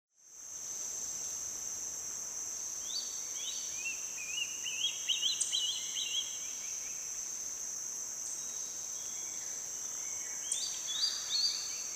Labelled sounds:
Swallow-tailed Kite (Elanoides forficatus)
- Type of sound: flight call
- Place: Club Road, Ridgeland, Jasper County, South Carolina, United States
- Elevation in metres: 30
- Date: 2016-07-04 07:56
- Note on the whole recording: pair in flight, one flew close over my head, dirt road through swamp